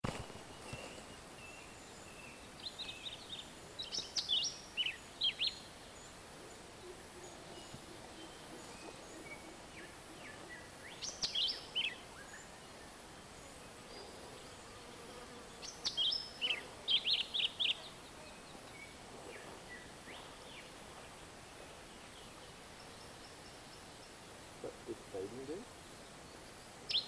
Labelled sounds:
Lemon-bellied Flyrobin (Microeca flavigaster)
- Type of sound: call, song, voices
- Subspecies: flavissima
- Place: Lockhart River, Lockhart River Aboriginal Shire, Queensland, Australia
- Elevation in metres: 30
- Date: 2021-01-19 07:00
- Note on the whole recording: Singing atop at tall paperbark